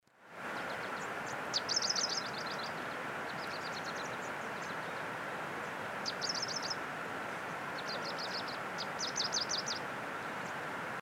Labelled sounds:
Tickell's Leaf Warbler (Phylloscopus affinis)
- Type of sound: song
- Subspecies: occisinensis
- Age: adult
- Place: Haibei, Qinghai, China
- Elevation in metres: 3900
- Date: 2023-05-27 07:30